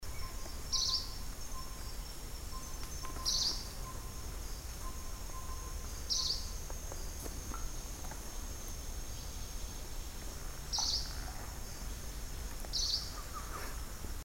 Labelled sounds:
Two-barred Warbler (Phylloscopus plumbeitarsus)
- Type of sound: call
- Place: Thailand Khao Yai National Park, Nakhon Ratchasima, Thailand
- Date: 2012-12-08 15:50